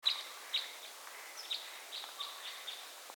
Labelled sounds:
Red Crossbill (Loxia curvirostra)
- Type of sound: flight call
- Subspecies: altaiensis
- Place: Ongudaysky District, Altay, Russian Federation
- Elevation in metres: 2000
- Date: 2013-06-29
- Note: Type C